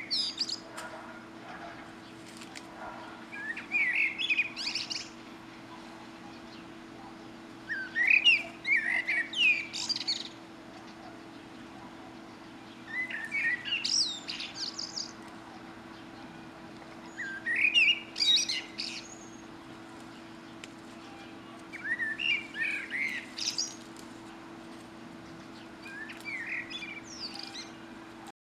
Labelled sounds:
Common Blackbird (Turdus merula)
- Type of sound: song